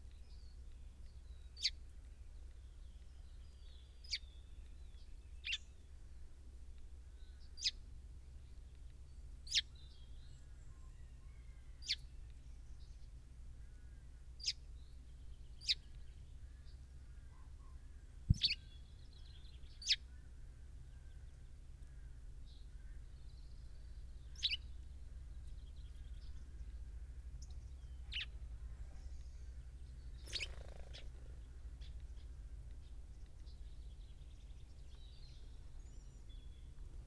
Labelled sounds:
Eurasian Tree Sparrow (Passer montanus)
- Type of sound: call